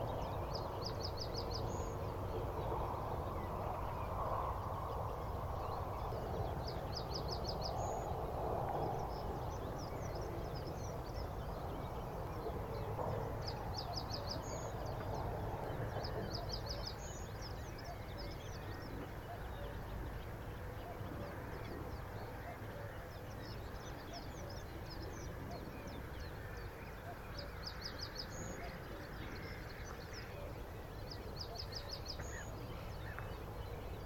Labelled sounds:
Common Reed Bunting (Emberiza schoeniclus)
- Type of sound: song
- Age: adult
- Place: Peine (near Ilsede), Niedersachsen, Germany
- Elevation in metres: 60
- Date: 2021-05-08 06:45
- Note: Olympus LS-P2 - recording not modified. Recorded at lowlands with dense reed